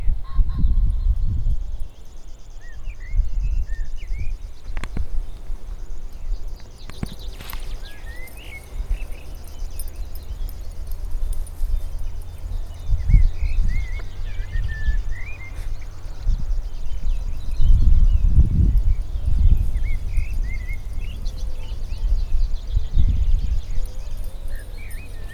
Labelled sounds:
River Warbler (Locustella fluviatilis)
- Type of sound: song
- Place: Bratislava, Bratislava IV, Bratislava Region, Slovakia
- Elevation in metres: 140
- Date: 2015-05-02 16:30
- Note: Clear sky, no wind. The song was recorded near fishpond